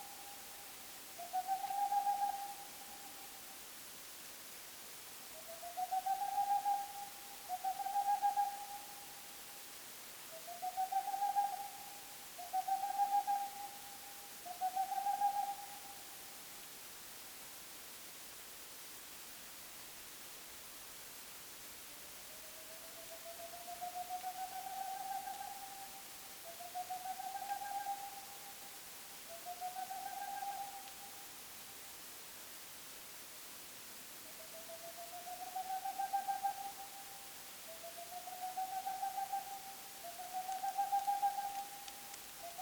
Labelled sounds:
Boreal Owl (Aegolius funereus)